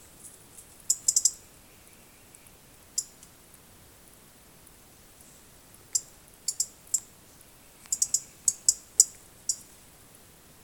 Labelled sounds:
Slaty-blue Flycatcher (Ficedula tricolor)
- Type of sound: call
- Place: San Ju, Doi Lang, Fang, Chiangmai, Thailand
- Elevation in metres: 1700
- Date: 2019-12-21 16:00